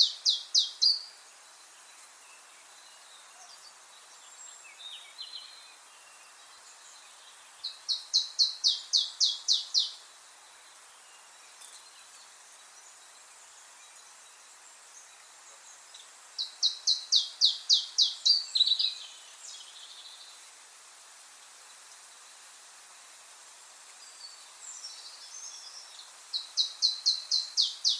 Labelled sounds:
Iberian Chiffchaff (Phylloscopus ibericus)
- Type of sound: song